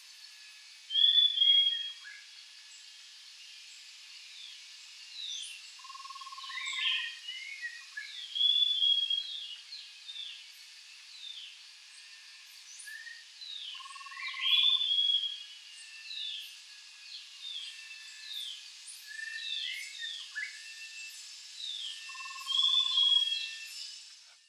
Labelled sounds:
Spot-necked Babbler (Stachyris strialata)
- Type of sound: song